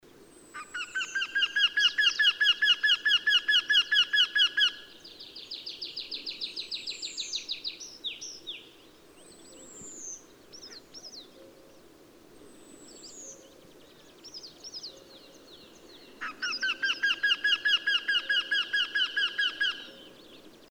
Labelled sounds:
Eurasian Wryneck (Jynx torquilla)
- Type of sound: song
- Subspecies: torquilla
- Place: Terkhiin Tsagaan Nuur, Mongolia
- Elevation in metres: 2100
- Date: 2013-06-04 19:58